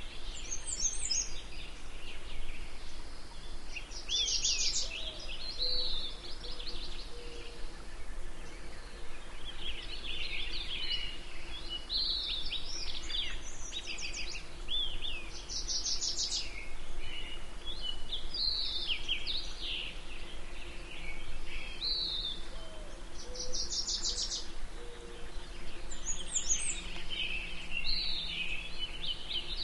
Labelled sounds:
American Redstart (Setophaga ruticilla)
- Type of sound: song